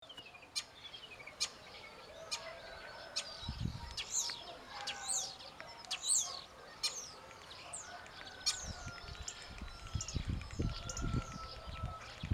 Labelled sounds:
Common Starling (Sturnus vulgaris)
- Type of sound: song
- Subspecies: vulgaris
- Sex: male
- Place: Toky, Pidvolochys'kyi district, Ternopil's'ka oblast, Ukraine
- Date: 2018-03-26 10:23